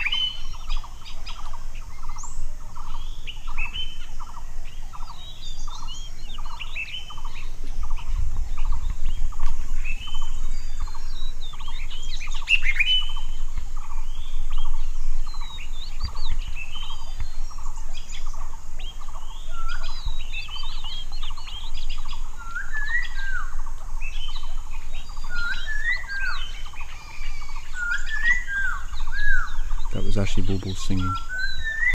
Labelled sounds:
Ashy Bulbul (Hemixos flavala)
- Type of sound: song